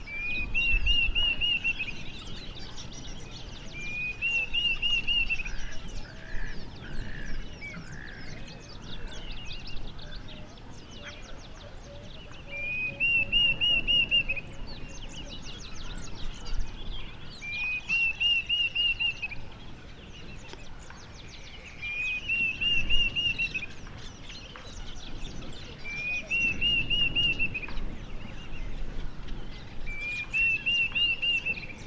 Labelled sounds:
Diederik Cuckoo (Chrysococcyx caprius)
- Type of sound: song
- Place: Kajiado County, Kenya
- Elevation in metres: 1500
- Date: 2017-12-24 06:30
- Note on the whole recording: Very common in Area. Several pairs within 3 Kms